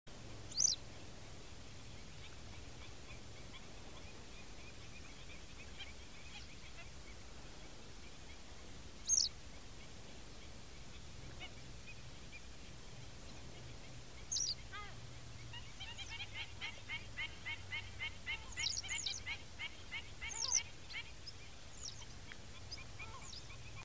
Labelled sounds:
Western Yellow Wagtail (Motacilla flava)
- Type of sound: song
- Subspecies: iberiae
- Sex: male
- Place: salinas de bonanza, sanlúcar de barrameda, cádiz, andalucía, Spain
- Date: 2016-06-18